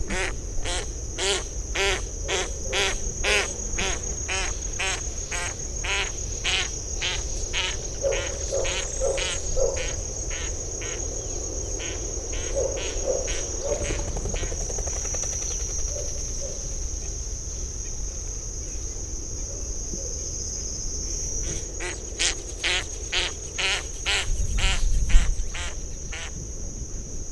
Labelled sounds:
White-cheeked Pintail (Anas bahamensis)
- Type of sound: flight call
- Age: adult
- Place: Ilha do Pontal, Piratininga, Niterói, Brazil
- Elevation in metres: 0
- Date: 2020-11-11 07:20